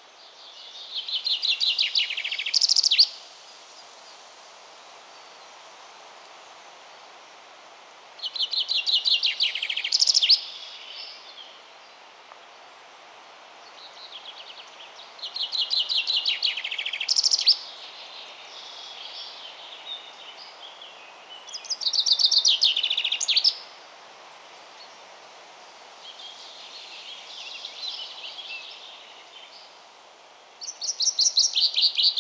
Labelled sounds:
Common Chaffinch (Fringilla coelebs)
- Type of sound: song